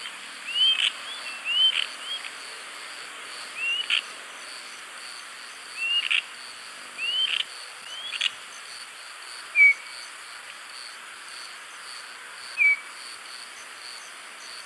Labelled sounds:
White-tailed Kite (Elanus leucurus)